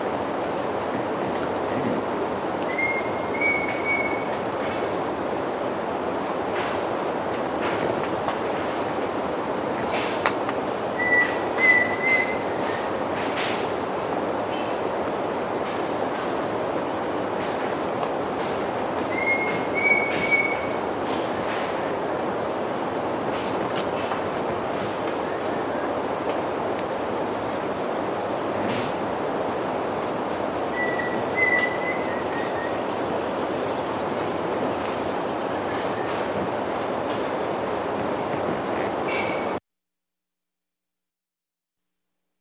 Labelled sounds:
White-bellied Antpitta (Grallaria hypoleuca)